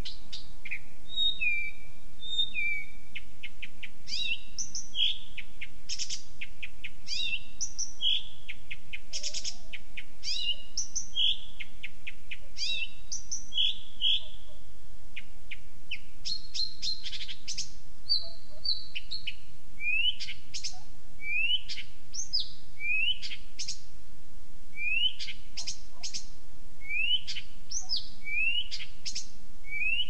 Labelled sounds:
Blyth's Reed Warbler (Acrocephalus dumetorum)
- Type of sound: song